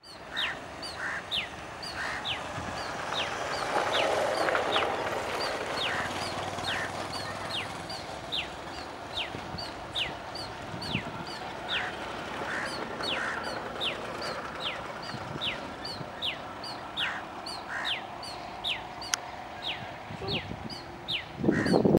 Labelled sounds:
Striated Babbler (Argya earlei)
- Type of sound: alarm call
- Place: Durgapur Barrage Birding Hotspot, Durgapur, West Bengal, India
- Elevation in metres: 60
- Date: 2018-02-18 7:15